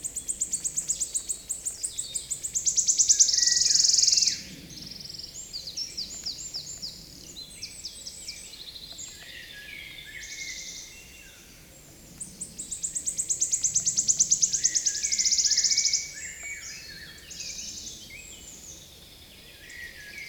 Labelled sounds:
Wood Warbler (Phylloscopus sibilatrix)
- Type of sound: song
- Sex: male
- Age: adult
- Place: Arrondissement de Poitiers (near Quinçay), Vienne, Nouvelle-Aquitaine, France
- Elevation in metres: 140
- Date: 2011-04-23 07:30
- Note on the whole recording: Mixed forest (P 93)